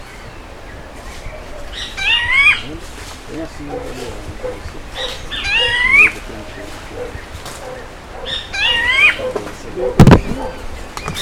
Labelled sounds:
Spectacled Thrush (Turdus nudigenis)
- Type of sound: call
- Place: Boa Vista, Boa Vista, Roraima, Brazil
- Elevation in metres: 70
- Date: 2017-01-27 17:00